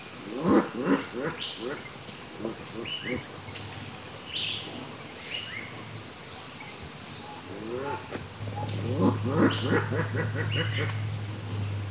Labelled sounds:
Silver Pheasant (Lophura nycthemera)
- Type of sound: alarm call, call
- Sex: male
- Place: Tambon Hin Tung, Amphoe Mueang Nakhon Nayok, Chang Wat Nakhon Nayok, Thailand
- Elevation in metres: 1000
- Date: 2019-02-12 07:30
- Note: Two males were calling from beside of the road, saw 2-3 females foraging nearby. presume alarm call